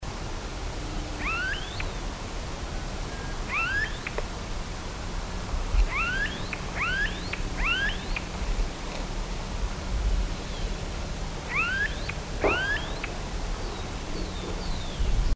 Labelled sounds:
Smooth-billed Ani (Crotophaga ani)
- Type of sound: call
- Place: Finca El Emporio (represa), Villa de Leyva, Boyaca, Colombia
- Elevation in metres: 2000
- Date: 2002-06-09 07:46